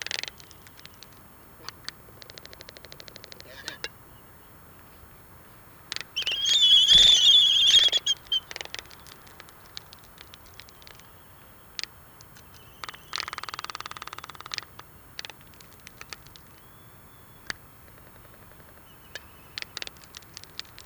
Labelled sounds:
Laysan Albatross (Phoebastria immutabilis)
- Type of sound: call